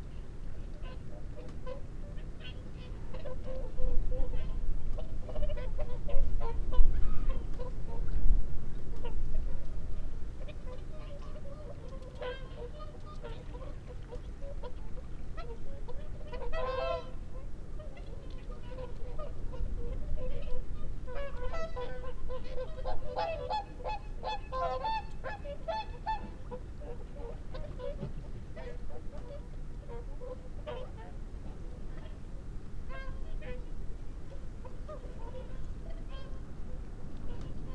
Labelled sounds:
Whooper Swan (Cygnus cygnus)